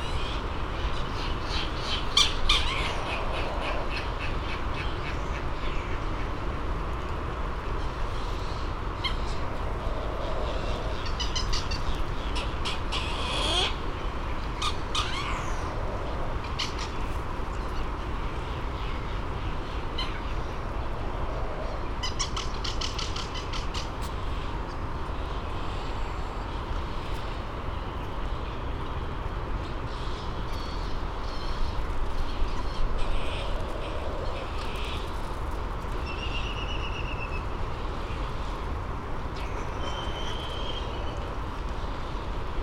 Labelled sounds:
Bonin Petrel (Pterodroma hypoleuca)